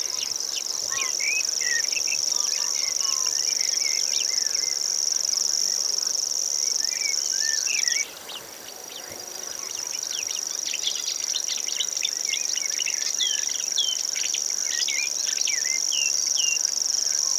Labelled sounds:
Common Grasshopper Warbler (Locustella naevia)
- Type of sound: song